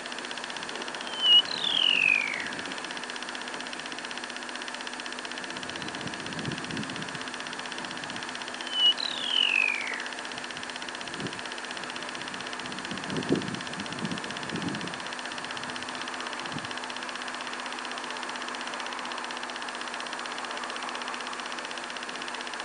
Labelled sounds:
African Rock Pipit (Anthus crenatus)
- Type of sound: song